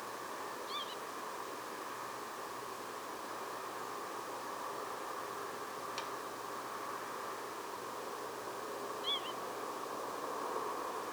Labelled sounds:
Northern Lapwing (Vanellus vanellus)
- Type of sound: nocturnal flight call
- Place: Premià de Mar, Spain
- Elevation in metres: 0
- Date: 2023-03-08 02:30